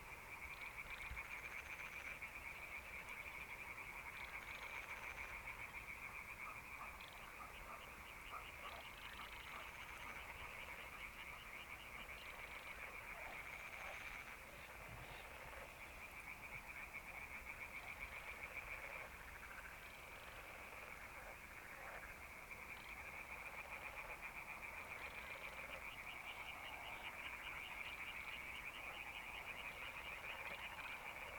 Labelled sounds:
Baillon's Crake (Zapornia pusilla)
- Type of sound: song